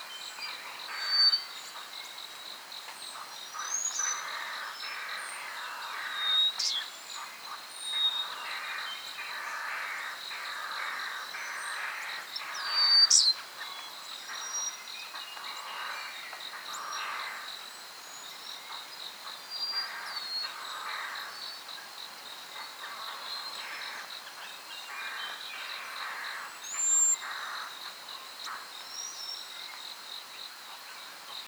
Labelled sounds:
Rufous-headed Tailorbird (Phyllergates heterolaemus)